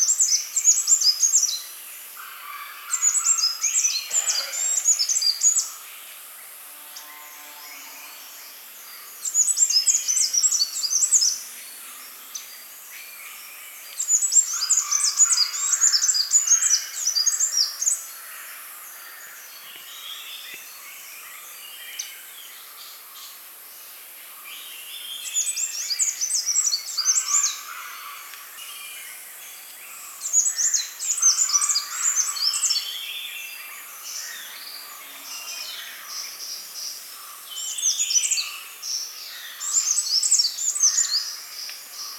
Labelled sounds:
Crimson-backed Sunbird (Leptocoma minima)
- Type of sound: song